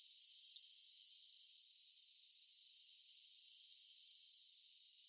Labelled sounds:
Halmahera Flowerpecker (Dicaeum schistaceiceps)
- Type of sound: call
- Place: Obi, South Halmahera Regency, North Maluku, Indonesia
- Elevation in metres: 90
- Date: 2017-07-18 10:00